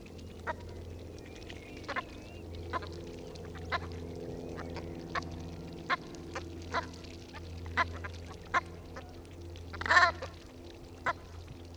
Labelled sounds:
Brant Goose (Branta bernicla)
- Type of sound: call
- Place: Guérande, Loire-Atlantique, Pays de la Loire, France
- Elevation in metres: 0
- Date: 2021-01-17 15:51